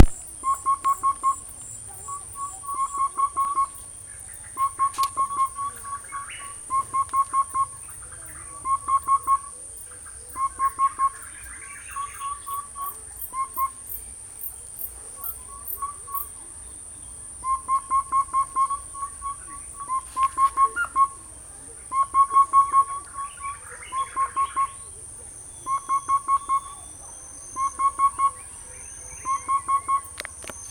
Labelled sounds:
White-spotted Flufftail (Sarothrura pulchra)
- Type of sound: song
- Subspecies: pulchra
- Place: Aboabo, Kakum National Park, Ghana
- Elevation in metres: 100
- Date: 2021-11-05 11:00